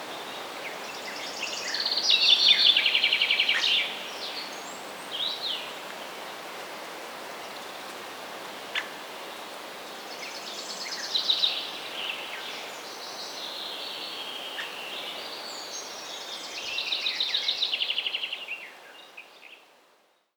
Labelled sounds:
White-backed Woodpecker (Dendrocopos leucotos)
- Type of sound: call